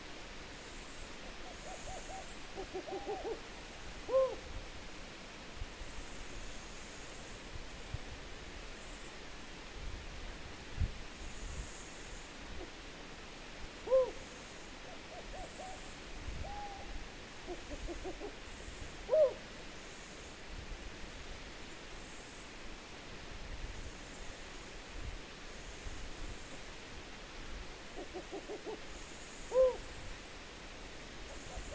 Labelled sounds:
Rufous-banded Owl (Strix albitarsis)